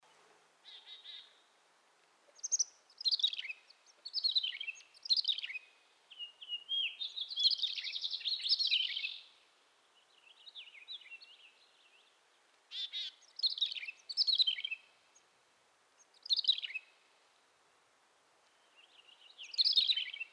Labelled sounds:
Mountain Chickadee (Poecile gambeli)
- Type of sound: call
- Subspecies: baileyae
- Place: Bluff Lake, San Bernardino Mountains, San Bernardino, California, United States
- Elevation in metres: 2400
- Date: 2001-05-22 17:25
- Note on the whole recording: 2N10 ridge above; several types of calls